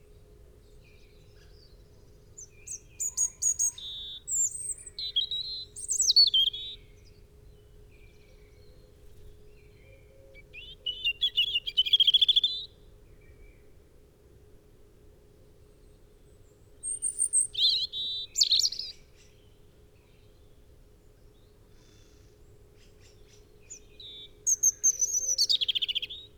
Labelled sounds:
European Robin (Erithacus rubecula)
- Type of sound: song